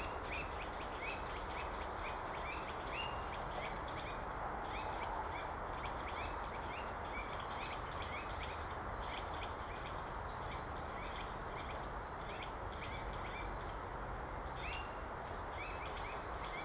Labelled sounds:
Eurasian Nuthatch (Sitta europaea)